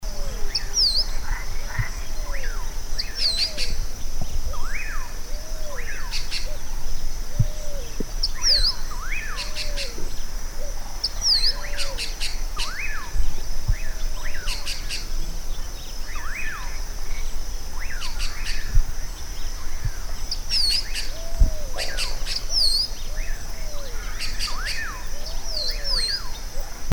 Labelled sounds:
Spot-tailed Nightjar (Hydropsalis maculicaudus)
- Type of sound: song
- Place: near Vila Nova, Mazagão, Amapá, Brazil
- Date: 2010-07-16 6:00